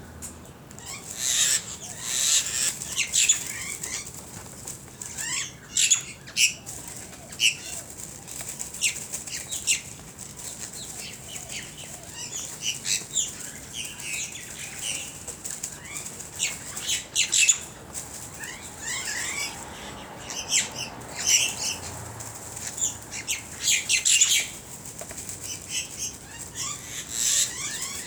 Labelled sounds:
Common Myna (Acridotheres tristis)
- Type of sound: song